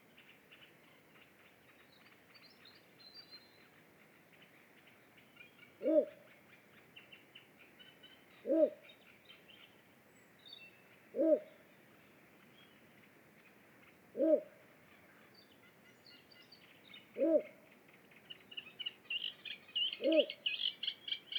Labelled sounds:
Little Bittern (Ixobrychus minutus)
- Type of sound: song
- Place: Hensies, Hainaut, Wallonie, Belgium
- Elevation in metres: 20
- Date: 2019-06-03 09:00